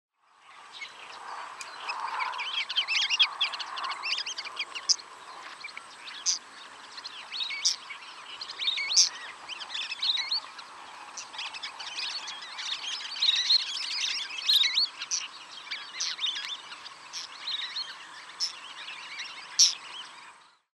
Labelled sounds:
Lesser Whistling Duck (Dendrocygna javanica)
- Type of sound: call
- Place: Tissamaharama area, Sri Lanka
- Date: 2016-03-27 16:00